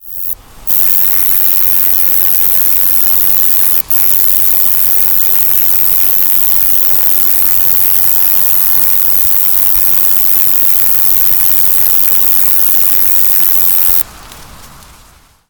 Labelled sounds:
Roesel’s Bush-cricket (Roeseliana roeselii)
- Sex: male
- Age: adult
- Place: Uden, Uden, North Brabant, Netherlands
- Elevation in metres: 10
- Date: 2023-09-04 12:50